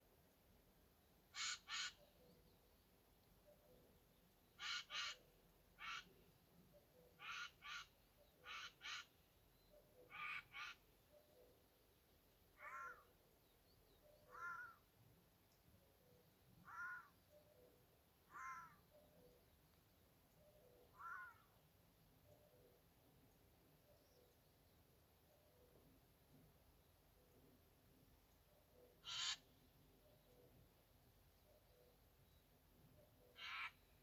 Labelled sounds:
Eurasian Jay (Garrulus glandarius)
- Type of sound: call, imitation, song, imitates cuculus canorus, mimicry/imitation
- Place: Casali del Manco, Province of Cosenza, Calabria, Italy
- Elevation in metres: 1400
- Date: 2022-04-15 11:23